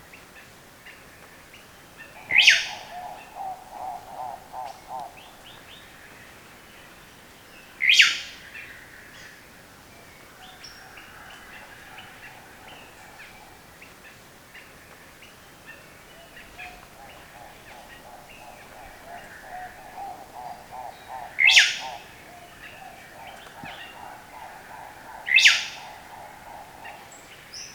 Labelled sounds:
Common Square-tailed Drongo (Dicrurus ludwigii)
- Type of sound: call
- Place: Suni camp, Chita Forest, southern Udzungwa Scarp, Tanzania
- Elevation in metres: 1530
- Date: 2019-07-08 08:17